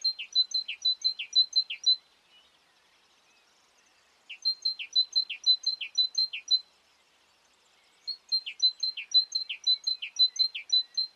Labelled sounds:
Great Tit (Parus major)
- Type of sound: song